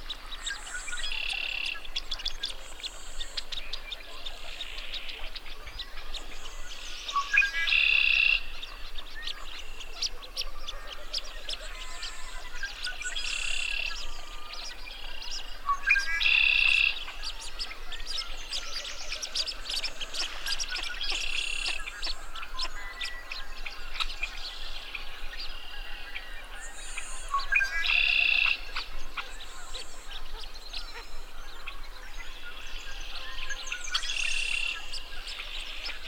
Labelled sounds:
Red-winged Blackbird (Agelaius phoeniceus)